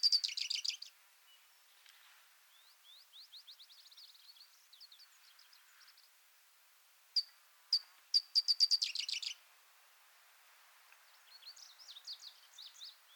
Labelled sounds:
California Towhee (Melozone crissalis)
- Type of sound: song